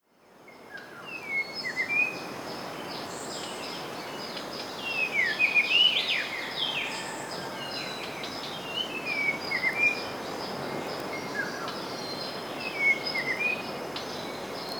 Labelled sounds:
White-vented Shama (Copsychus niger)
- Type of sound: call, song
- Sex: female, male
- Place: St. Paul's Subterranean national park, Palawan, Philippines
- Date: 1985-04-03 07:00
- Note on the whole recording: song of male, calls of female; same birds as on XC164671